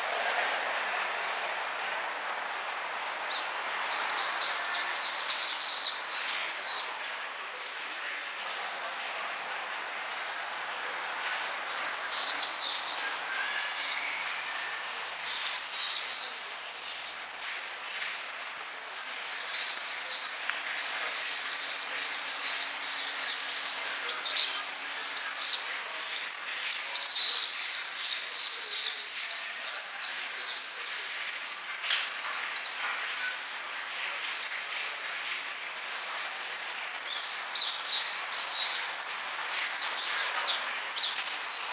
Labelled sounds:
Pallid Swift (Apus pallidus)